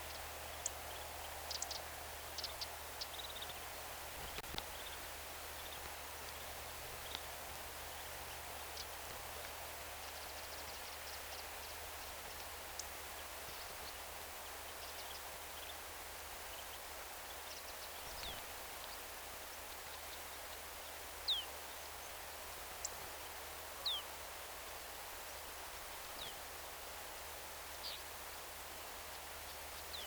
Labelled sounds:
Snow Bunting (Plectrophenax nivalis)
- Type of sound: flight call